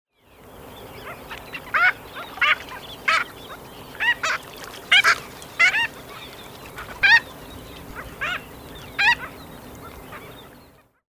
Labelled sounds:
Marbled Godwit (Limosa fedoa)
- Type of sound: call, flight call
- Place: J Street Marina, Chula Vista, San Diego Co, California, United States
- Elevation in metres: 0
- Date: 2020-05-26 06:48